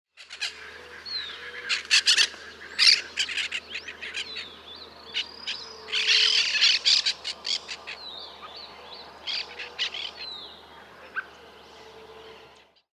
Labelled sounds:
Monk Parakeet (Myiopsitta monachus)
- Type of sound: call
- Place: Taco Pozo, Chaco, Argentina
- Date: 2013-10-22 07:00